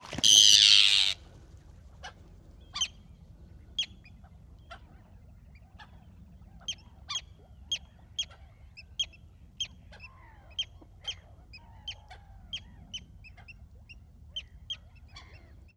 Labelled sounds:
Arctic Tern (Sterna paradisaea)
- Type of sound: alarm call, flight call
- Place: Holmögadd, Västerbottens län, Sweden
- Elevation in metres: 0
- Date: 2019-05-19 09:00